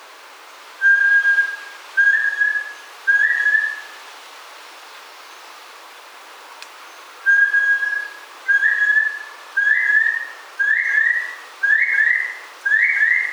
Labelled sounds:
Rufous-throated Partridge (Arborophila rufogularis)
- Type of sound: song